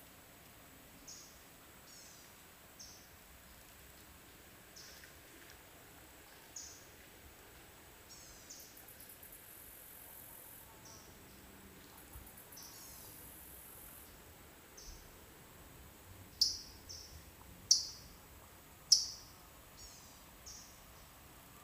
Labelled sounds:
Louisiana Waterthrush (Parkesia motacilla)